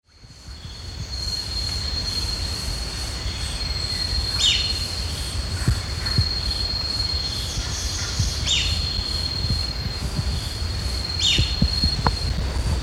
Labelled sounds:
Yellow-throated Spadebill (Platyrinchus flavigularis)
- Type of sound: call
- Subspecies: flavigularis
- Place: Morona-Santiago: w-slope Cord. de Cutucú, Ecuador
- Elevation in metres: 1400
- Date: 2002-08-24 08:00